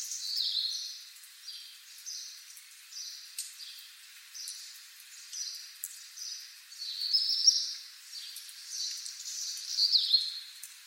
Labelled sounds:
Black Redstart (Phoenicurus ochruros)
- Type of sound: song